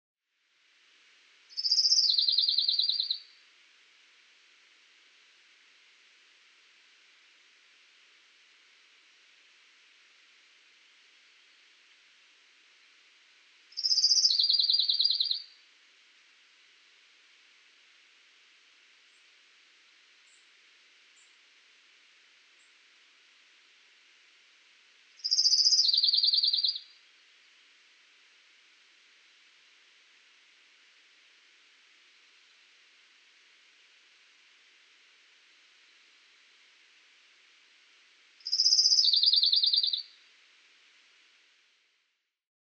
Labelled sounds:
Myrtle Warbler (Setophaga coronata)
- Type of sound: song
- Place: Healy, Denali, Alaska, United States
- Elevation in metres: 420
- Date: 2016-06-07 05:30